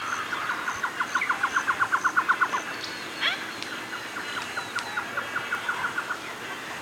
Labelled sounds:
Citreoline Trogon (Trogon citreolus)
- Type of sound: song
- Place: Zipolite, Oaxaca, Mexico
- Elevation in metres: 0
- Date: 2001-03-15 09:00
- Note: ID certainty 100%. (Archiv. tape 123 side A track 14 seq. B)